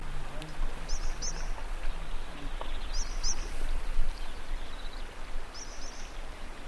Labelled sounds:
Chinese Beautiful Rosefinch (Carpodacus davidianus)
- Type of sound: call
- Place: Bayandalai, Umnugovi, Mongolia
- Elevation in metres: 2100
- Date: 2016-05-31 08:00